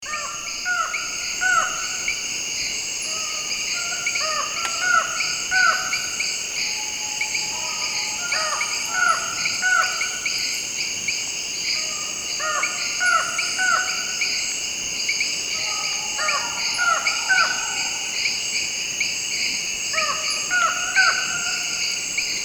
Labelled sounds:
Lined Forest Falcon (Micrastur gilvicollis)
- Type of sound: call
- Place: Sarakreek, Brokopondo, Suriname
- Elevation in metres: 80
- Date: 2016-02-05 07:00